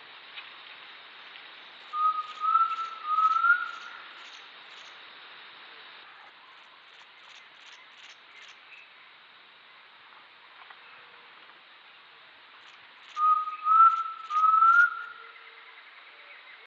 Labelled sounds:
Undulated Tinamou (Crypturellus undulatus)
- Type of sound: song